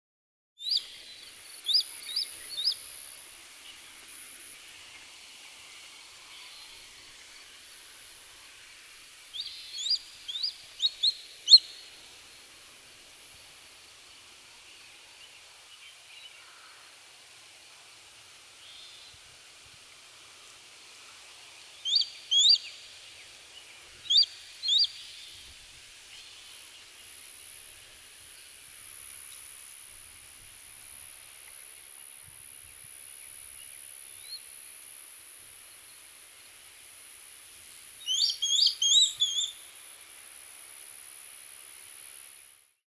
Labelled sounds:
Swallow-tailed Kite (Elanoides forficatus)
- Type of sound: flight call
- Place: Lucky Hammock, Homestead, Miami-Dade County, Florida, United States
- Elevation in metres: 0
- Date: 2014-07-12 10:58
- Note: calls from hunting pair